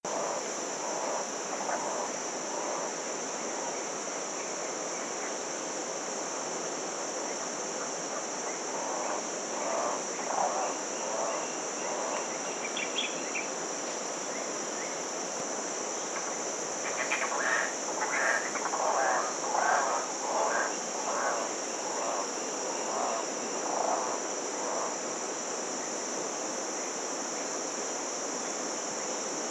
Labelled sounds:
Red-bearded Bee-eater (Nyctyornis amictus)
- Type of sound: call
- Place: Sarawak; Sri Aman Division, Batang Ai National Park, Lubang Baya field station, Malaysia
- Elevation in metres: 150
- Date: 2017-10-02 09:28
- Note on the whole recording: calls from group of 4 individuals; hillside above river in secondary forest Field Number: SWK2017 JRS 92